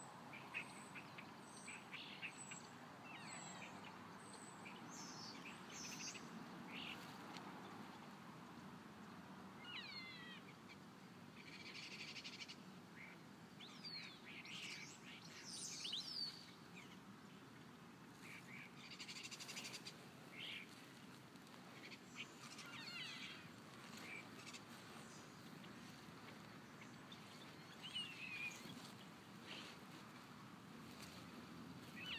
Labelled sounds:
Common Starling (Sturnus vulgaris)